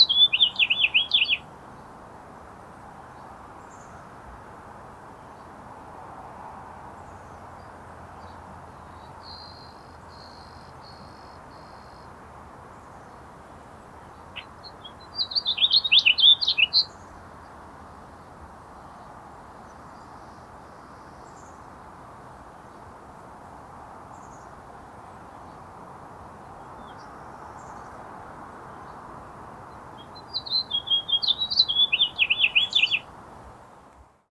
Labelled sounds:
House Finch (Haemorhous mexicanus)
- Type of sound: song